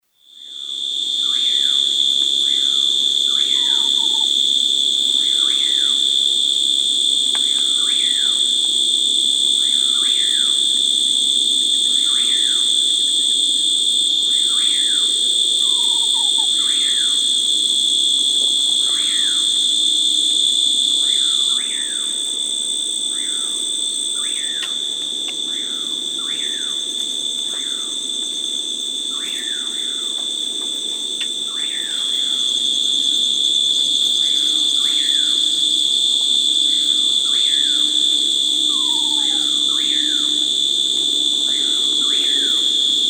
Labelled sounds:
Eastern Screech Owl (Megascops asio)
- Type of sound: whinny
- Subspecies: mccallii
- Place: Edinburg, Hidalgo, Texas, United States
- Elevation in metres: 20
- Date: 2017-04-27 23:30
- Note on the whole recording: Whinny in response to whistled imitation from poorly-seen bird (different from XC368482) perched about 1m up in Prosopis-dominated woodland by ranch house with bright light. Clear, no moon